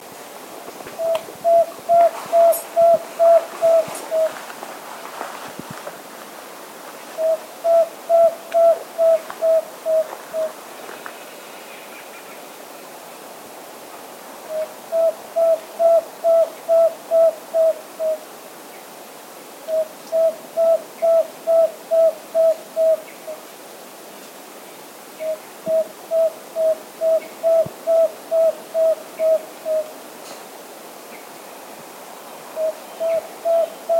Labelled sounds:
Whiskered Screech Owl (Megascops trichopsis)
- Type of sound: song
- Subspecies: trichopsis
- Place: Cerro San Felipe, Oaxaca, Mexico
- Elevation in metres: 2750
- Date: 2012-02-21 6:07